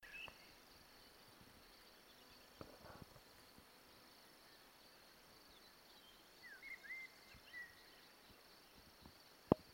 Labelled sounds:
Common Grasshopper Warbler (Locustella naevia)
- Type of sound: song
- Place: Craonne, Aisne, Hauts-de-France, France
- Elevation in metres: 90
- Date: 2020-05-17 21:30